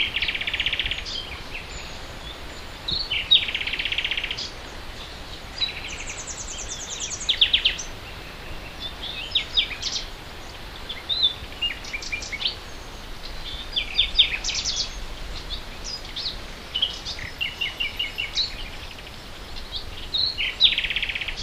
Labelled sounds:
Common Nightingale (Luscinia megarhynchos)
- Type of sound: song